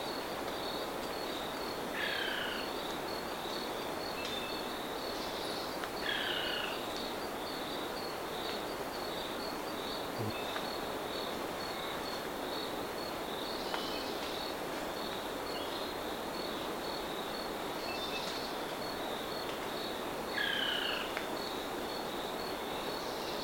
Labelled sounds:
Collared Trogon (Trogon collaris)
- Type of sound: song